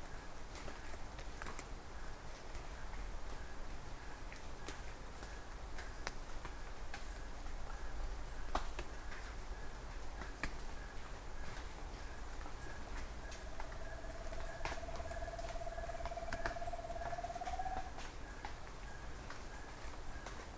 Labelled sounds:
Giant Antpitta (Grallaria gigantea)
- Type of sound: song